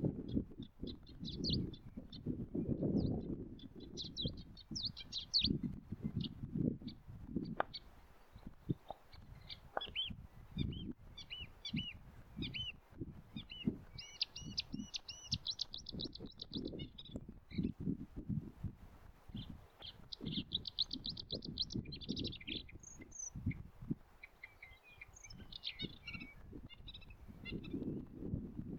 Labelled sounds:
Marsh Warbler (Acrocephalus palustris)
- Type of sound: song